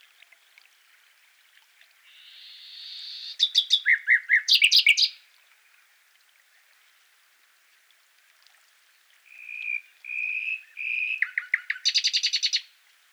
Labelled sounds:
Common Nightingale (Luscinia megarhynchos)
- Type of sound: song